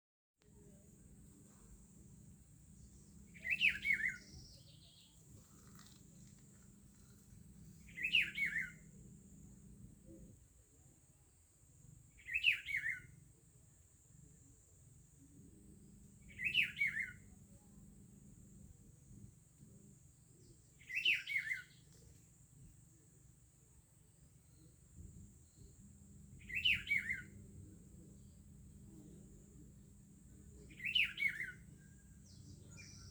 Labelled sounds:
Rufous-browed Peppershrike (Cyclarhis gujanensis)
- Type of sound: song
- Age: adult
- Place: Reserva Forestal Protectora El Palomar, Piojó, Atlantico, Colombia
- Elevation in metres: 190
- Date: 2022-05-26 08:30
- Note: Finca de Pedro Oliveros